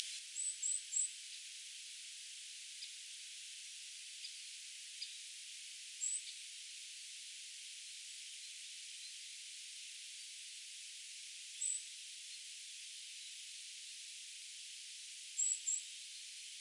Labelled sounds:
Goldcrest (Regulus regulus)
- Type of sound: call
- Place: Siebentischwald, Augsburg, Bavarian Swabia, Bavaria(katta 1), Germany
- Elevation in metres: 500
- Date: 2016-02-09 10:00